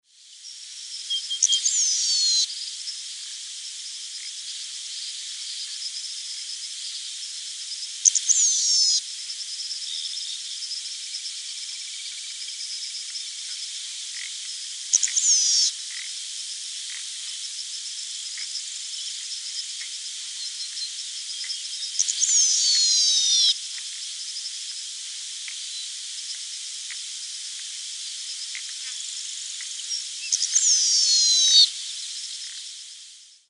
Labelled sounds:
Yellowish Pipit (Anthus lutescens)
- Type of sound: song
- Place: Estancia San Juan Poriahu, Corrientes, Argentina
- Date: 2002-11-26